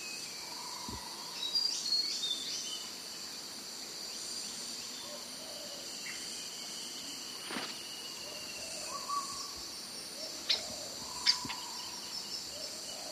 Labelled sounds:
White-browed Crake (Poliolimnas cinereus)
- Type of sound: call